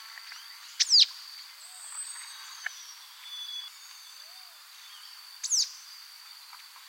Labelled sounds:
McGregor's Cuckooshrike (Malindangia mcgregori)
- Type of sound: call
- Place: New Bataan, Compostela Valley, Davao Region, Philippines
- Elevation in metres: 1100
- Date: 2016-03-28 07:00
- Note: different call than birds on Mt Kitanglad